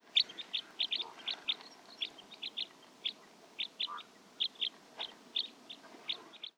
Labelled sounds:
Red Crossbill (Loxia curvirostra)
- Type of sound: flight call
- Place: Åsmyran, Umeå, Västerbottens län, Sweden
- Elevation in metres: 50
- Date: 2022-01-07 08:00